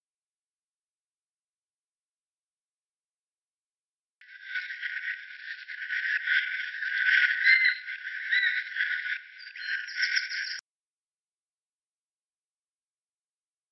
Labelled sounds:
Eurasian Sparrowhawk (Accipiter nisus)
- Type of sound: call
- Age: juvenile
- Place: Cuxhaven, Niedersachsen, Germany
- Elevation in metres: 0
- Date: 2015-04-01 11:00
- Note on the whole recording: recorded by Mr. Sàndor Samu!! the bird can be hear at 0:17, 0:39, 1:00, 1:46 Hello"Mr. Sàndor Samu", I made filtering the asked bird recorded from You!! -Your originaly sound: XC233915 -- " topic 11195 "unknown bird from germany I'll send you these mp3 and Wav files by dropbox in Bird-net-Forum! Nice to could do something for You! Best rgeards! - johannes